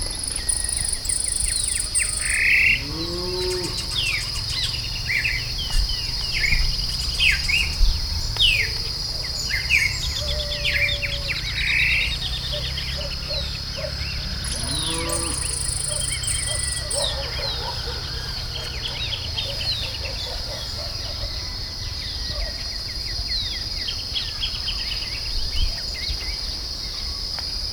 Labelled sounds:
Blue-grey Saltator (Saltator coerulescens)
- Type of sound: call